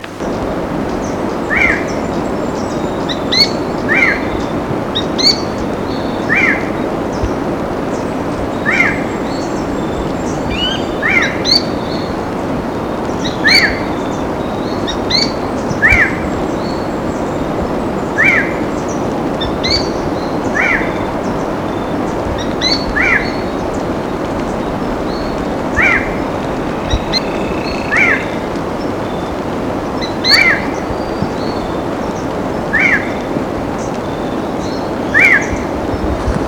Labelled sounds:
Hooded Tinamou (Nothocercus nigrocapillus)
- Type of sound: call
- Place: Manu Road (1900), Peru
- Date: 2001-10-14
- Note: Series of male calls. Habitat: Montane forest (>1000 m asl), Roadside. Ref: CR01A506